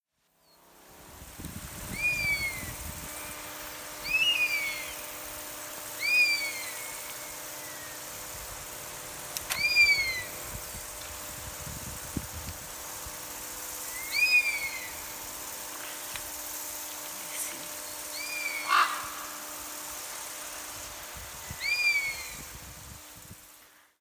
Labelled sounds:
European Honey Buzzard (Pernis apivorus)
- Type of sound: flight call
- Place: Serrada di Folgaria, Trento, Trentino-Alto Adige, Italy
- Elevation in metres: 1300
- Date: 2017-08-12 12:30
- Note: iphone recording